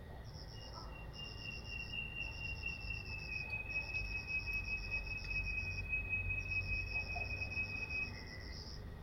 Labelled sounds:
Common Nightingale (Luscinia megarhynchos)
- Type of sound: song
- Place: Marrakech, Marrakech, Marrakech-Safi, Morocco
- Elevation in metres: 440
- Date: 2019-03-29 23:30